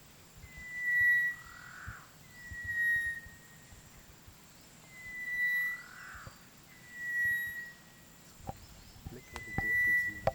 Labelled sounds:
Tropical Boubou (Laniarius major)